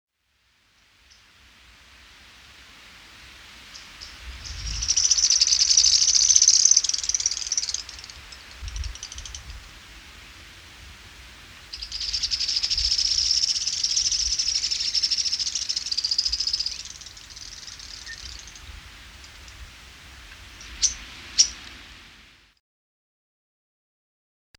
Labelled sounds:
Necklaced Spinetail (Synallaxis stictothorax)
- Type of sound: song
- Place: Chao, Trujillo, Peru
- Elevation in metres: 0
- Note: Possibly an undescribed form